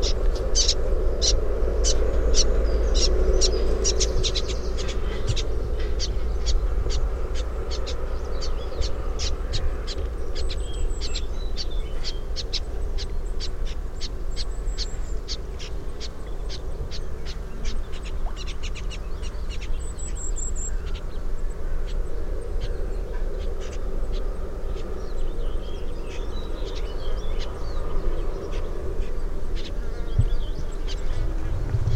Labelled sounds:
Common Whitethroat (Curruca communis)
- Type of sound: begging call